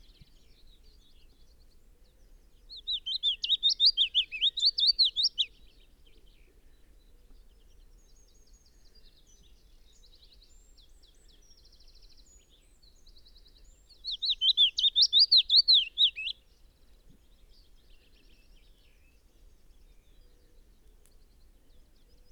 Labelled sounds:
Willow Warbler (Phylloscopus trochilus)
- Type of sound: song
- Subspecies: trochilus
- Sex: male
- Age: adult
- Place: Ryedale District, (near Weaverthorpe), North Yorkshire, England, United Kingdom
- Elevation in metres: 90
- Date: 2020-05-28 06:56